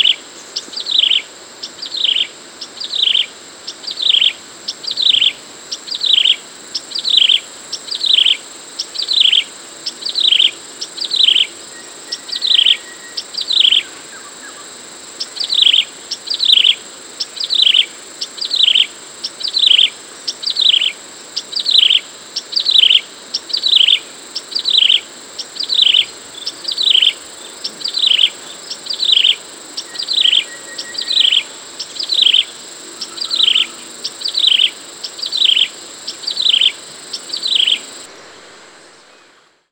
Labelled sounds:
Yellow-bellied Prinia (Prinia flaviventris)
- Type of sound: song